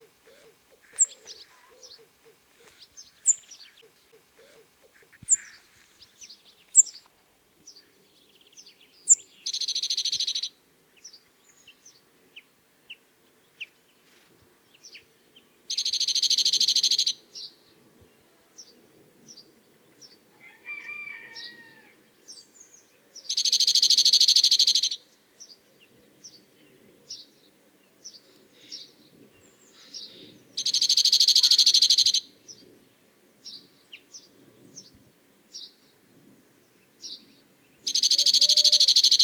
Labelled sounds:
Cirl Bunting (Emberiza cirlus)
- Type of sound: call, song
- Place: Plouhinec, France
- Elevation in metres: 1
- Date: 2012-07-20